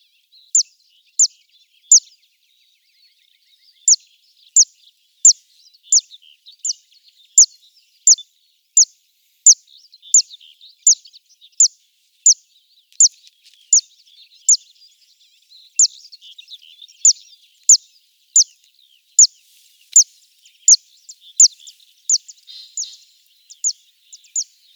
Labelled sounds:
Zitting Cisticola (Cisticola juncidis)
- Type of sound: song
- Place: Grosseto, Provincia di Grosseto, Toscana, Italy
- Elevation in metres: 0
- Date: 2015-06-06 05:30